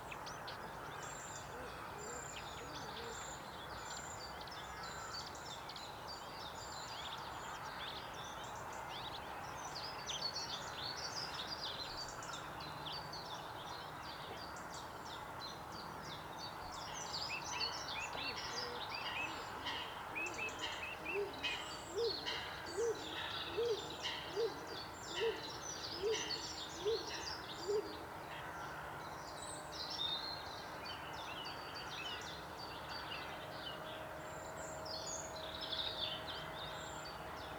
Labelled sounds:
Stock Dove (Columba oenas)
- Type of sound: song